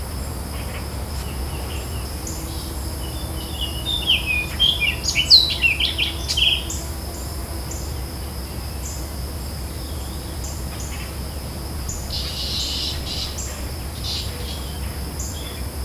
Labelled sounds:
Orchard Oriole (Icterus spurius)
- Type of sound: song
- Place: CDT United States TOS Hooks Woods, High Island, TX
- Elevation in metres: 5
- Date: 2010-06-21 09:02